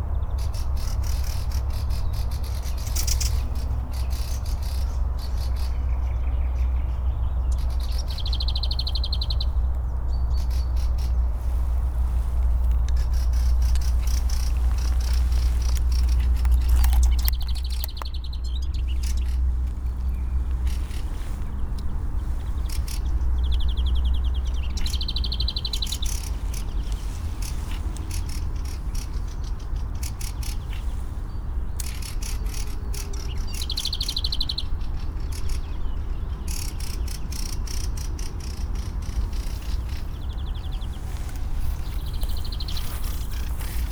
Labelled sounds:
Lesser Whitethroat (Curruca curruca)
- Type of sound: song